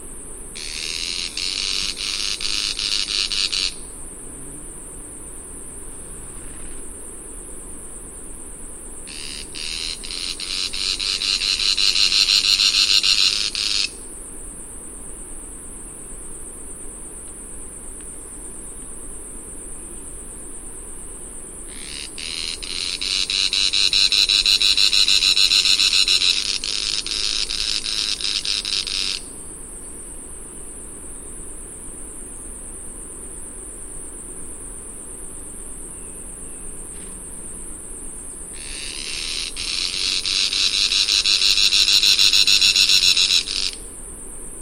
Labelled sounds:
Fire-tufted Barbet (Psilopogon pyrolophus)
- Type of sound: song
- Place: Gede Pangrango National Park, West Java Province, Java, Indonesia
- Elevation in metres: 1700
- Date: 2019-07-04 11:30